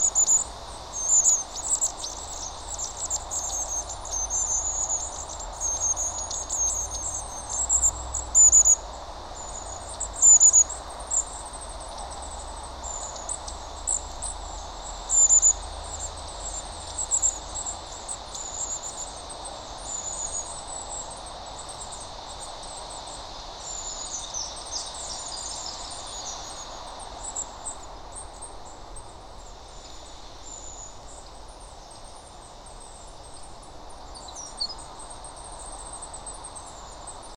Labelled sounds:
Long-tailed Tit (Aegithalos caudatus)
- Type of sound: call